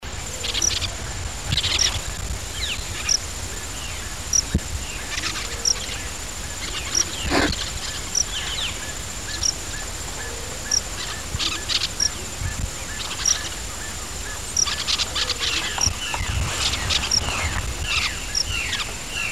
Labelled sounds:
Brown-throated Parakeet (Eupsittula pertinax)
- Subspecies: lehmanni
- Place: Finca La Pradera, Parroquia Remolinos, Municipio Puerto Lopez, Meta, Colombia
- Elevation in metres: 400
- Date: 2000-04-17 07:00